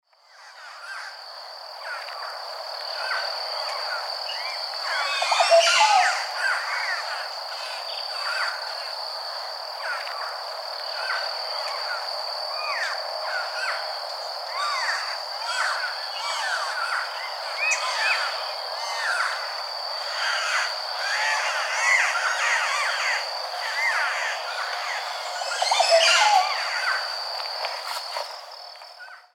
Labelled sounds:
Montezuma Oropendola (Psarocolius montezuma)
- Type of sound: call, song
- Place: Amatlán de los Reyes, Mexico
- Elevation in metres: 750
- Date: 2016-03-02 08:55
- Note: Tree full of displaying birds